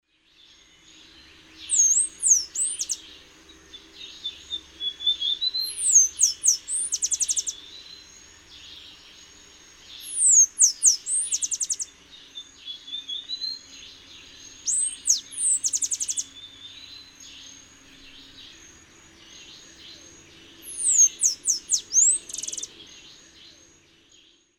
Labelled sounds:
Black-capped Sparrow (Arremon abeillei)
- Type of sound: song
- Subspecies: abeillei
- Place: Guayas: Cerro Blanco, Ecuador
- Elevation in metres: 50